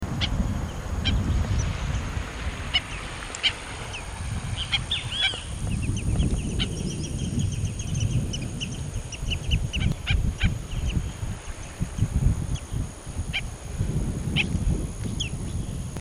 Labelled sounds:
White-backed Stilt (Himantopus melanurus)
- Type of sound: flight call
- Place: Aracruz, Espirito Santo, Brazil
- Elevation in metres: 60
- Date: 2013-02-01 16:00